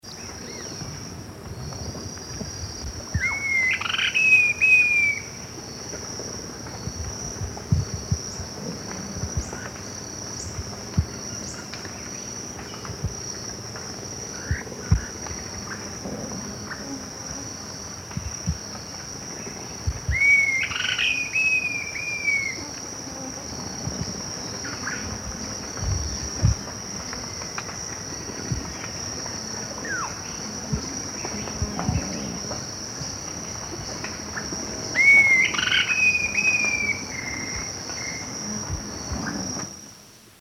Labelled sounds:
Dusky-tailed Flatbill (Ramphotrigon fuscicauda)
- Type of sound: song
- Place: Pando: N of Filadelfia, 1 km S of Río Tahuamanu, Bolivia
- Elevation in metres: 250
- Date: 2001-07-08